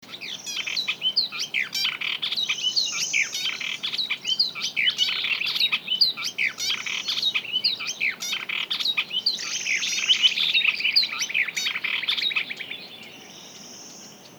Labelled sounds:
Upcher's Warbler (Hippolais languida)
- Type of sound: song
- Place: Akçakent, Nizip, Gaziantep, Turkey
- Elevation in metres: 500
- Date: 2000-05-07 10:30